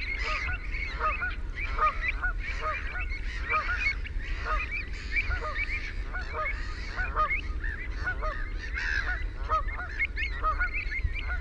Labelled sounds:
Black-headed Gull (Chroicocephalus ridibundus)
- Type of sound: call